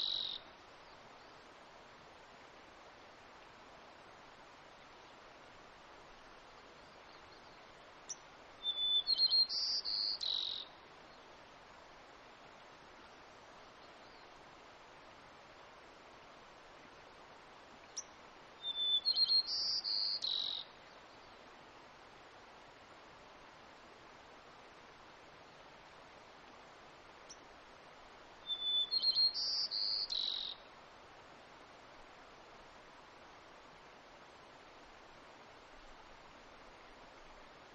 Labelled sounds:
White-crowned Sparrow (Zonotrichia leucophrys)
- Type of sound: song